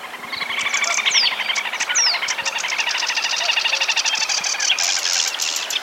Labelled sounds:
Little Grebe (Tachybaptus ruficollis)
- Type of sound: song
- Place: Karlsruhe (near Waghäusel), Karlsruhe, Baden-Württemberg, Germany
- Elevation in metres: 100
- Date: 2016-05-03 10:30